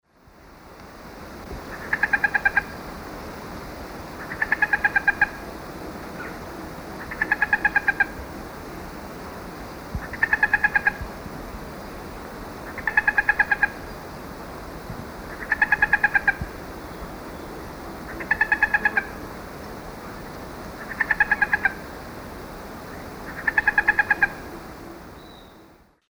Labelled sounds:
Henna-hooded Foliage-gleaner (Clibanornis erythrocephalus)
- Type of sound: song
- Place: Manabí: Río Ayampe, Ecuador
- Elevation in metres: 50